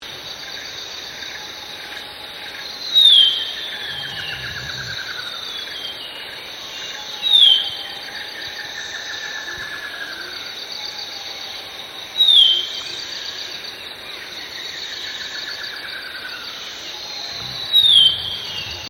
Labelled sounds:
Malayan Black-capped Babbler (Pellorneum nigrocapitatum)
- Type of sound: call
- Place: Batang Toru, Tapanuli Selatan, North Sumatra, Indonesia
- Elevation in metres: 500
- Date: 2003-06-27 08:15